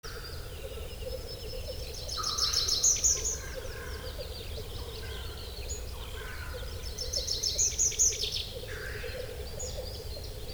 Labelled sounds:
Tree Pipit (Anthus trivialis)
- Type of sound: song
- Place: Abzelilovskiy rayon, Respublika Bashkortostan, Russian Federation
- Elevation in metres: 500
- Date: 2016-05-06 03:00